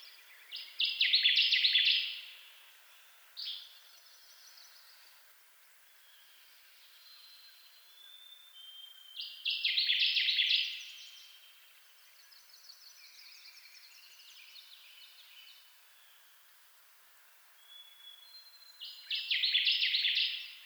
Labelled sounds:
Connecticut Warbler (Oporornis agilis)
- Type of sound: song